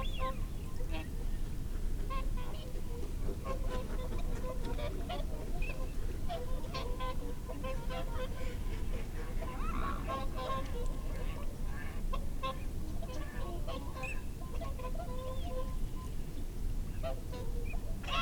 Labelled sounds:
Whooper Swan (Cygnus cygnus)